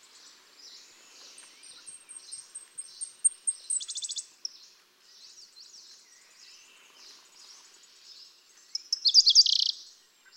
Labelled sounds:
Yellow-streaked Warbler (Phylloscopus armandii)
- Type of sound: song